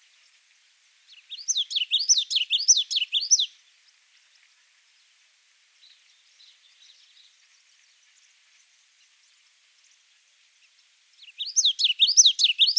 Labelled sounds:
Common Yellowthroat (Geothlypis trichas)
- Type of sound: song